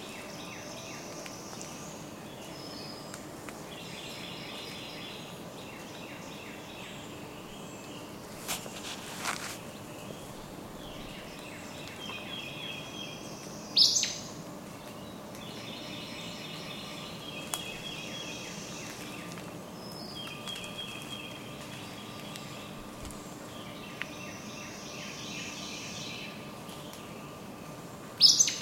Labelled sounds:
Acadian Flycatcher (Empidonax virescens)
- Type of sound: song